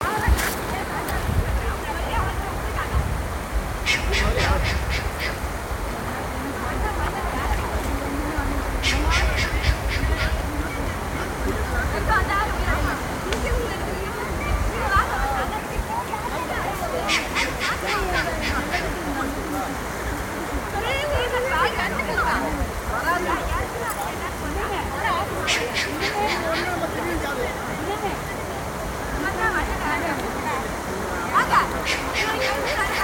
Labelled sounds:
Stork-billed Kingfisher (Pelargopsis capensis)
- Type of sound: alarm call
- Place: South Andaman, Andaman and Nicobar Islands, India
- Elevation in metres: 10
- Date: 2019-08-14 14:30